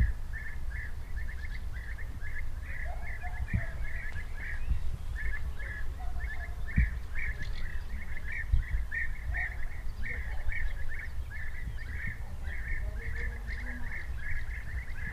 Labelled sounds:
European Bee-eater (Merops apiaster)
- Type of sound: flight call